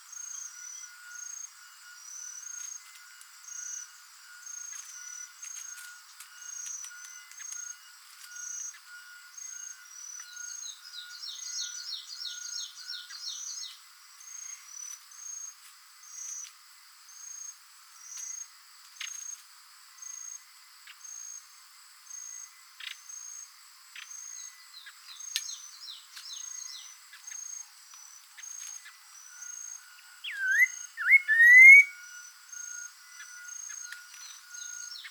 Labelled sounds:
Tanzanian Illadopsis (Illadopsis distans)